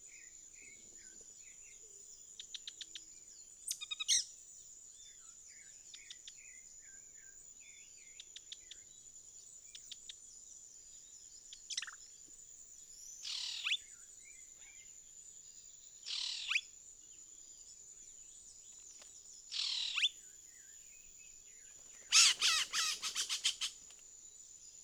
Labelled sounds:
Yellow-rumped Cacique (Cacicus cela)